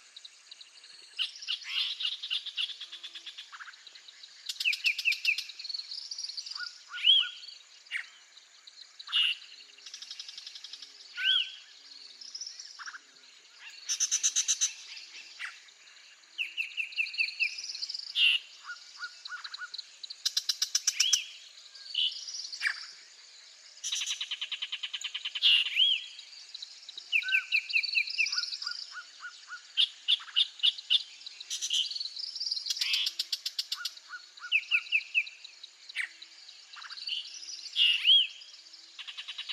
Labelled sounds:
Yellow-breasted Chat (Icteria virens)
- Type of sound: song